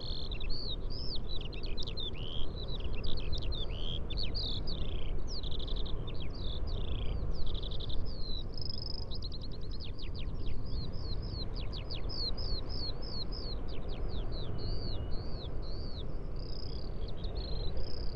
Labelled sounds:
Eurasian Skylark (Alauda arvensis)